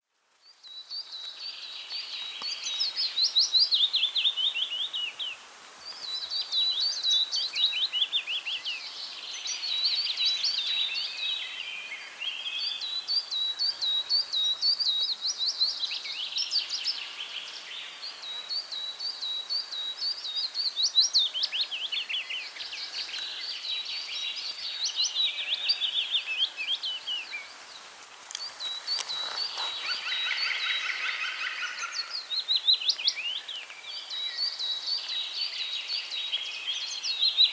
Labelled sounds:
Willow Warbler (Phylloscopus trochilus)
- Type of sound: song
- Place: Gänsbrunnen, Thal, Solothurn, Switzerland
- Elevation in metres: 1000
- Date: 2019-04-19 11:50